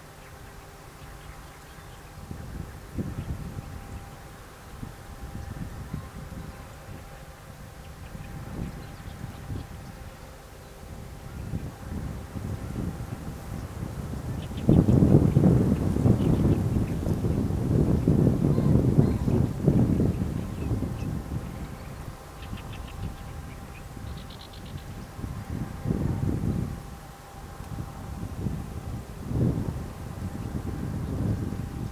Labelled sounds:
Chinese Grey Shrike (Lanius sphenocercus)
- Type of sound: call